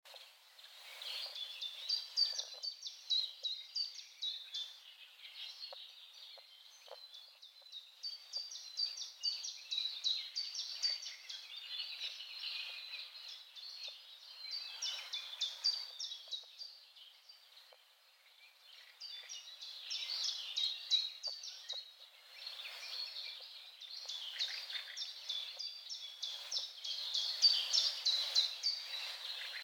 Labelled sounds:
Common Chiffchaff (Phylloscopus collybita)
- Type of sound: song
- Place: Filipów, suwalski, Podlaskie Voivodeship, Poland
- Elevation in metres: 190
- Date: 2013-06-12 07:30